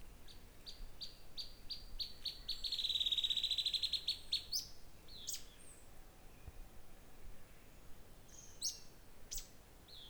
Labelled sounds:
Lesser Woodcreeper (Xiphorhynchus fuscus)